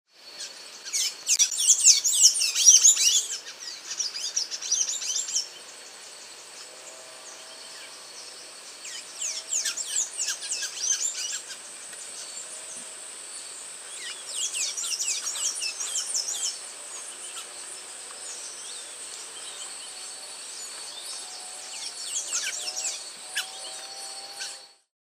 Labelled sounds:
Blue-grey Tanager (Thraupis episcopus)
- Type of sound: song
- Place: Reserva Natural Agua fría, Martinica parte baja, Ibagué, Tolima, Colombia
- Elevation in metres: 1200
- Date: 2017-08-15 14:55